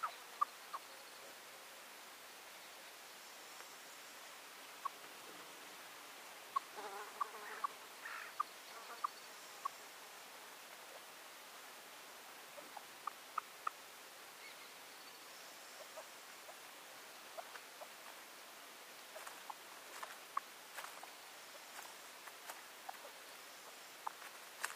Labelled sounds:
Red-legged Partridge (Alectoris rufa)
- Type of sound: call